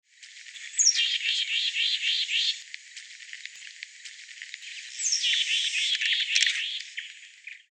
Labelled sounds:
Acacia Tit (Melaniparus thruppi)
- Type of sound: call
- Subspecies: barakae
- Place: Marigat-Kabarnet Rd., Kenya
- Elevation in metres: 1300
- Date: 2014-11-09 10:45